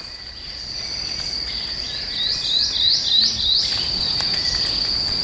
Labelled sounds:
Rufous-crowned Greenlet (Hylophilus poicilotis)
- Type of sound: song
- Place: PP Urugua-i, Misiones, Argentina
- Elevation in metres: 320
- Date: 2018-12-01 08:00